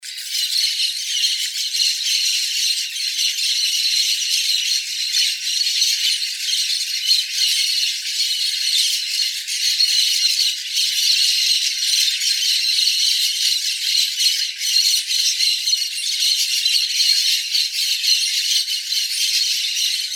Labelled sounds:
Cobalt-winged Parakeet (Brotogeris cyanoptera)
- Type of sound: call, parvada
- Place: Puerto Leguízamo, Putumayo, Colombia
- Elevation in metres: 190
- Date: 2020-11-21 09:30